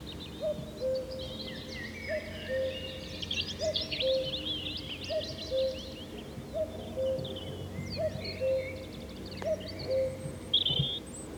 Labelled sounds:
Common Cuckoo (Cuculus canorus)
- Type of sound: song
- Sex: male
- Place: Annaloughan Loop Walk (near Upper Jenkinstown), Louth, County Louth, Ireland
- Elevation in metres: 200
- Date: 2023-05-21 20:00